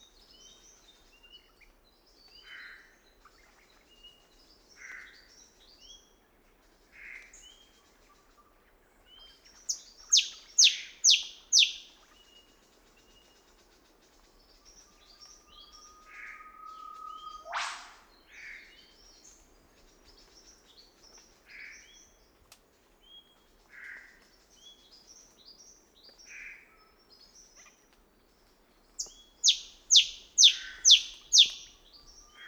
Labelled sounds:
Rufous Scrubbird (Atrichornis rufescens)
- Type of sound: song